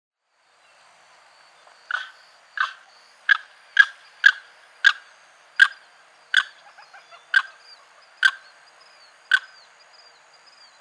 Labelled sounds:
Limpkin (Aramus guarauna)
- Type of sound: call, flight call
- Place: Viera Wetlands, Florida, United States
- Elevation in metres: 10
- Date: 2014-05-04 09:06
- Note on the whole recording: flight at beginning, flew to top of dead palm